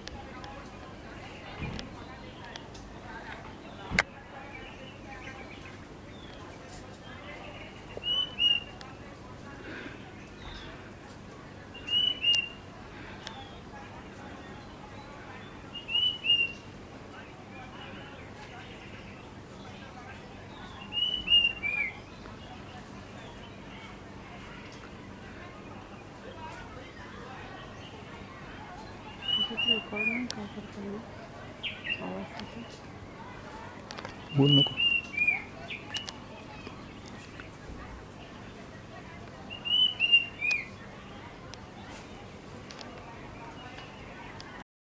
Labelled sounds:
Puff-throated Babbler (Pellorneum ruficeps)
- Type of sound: song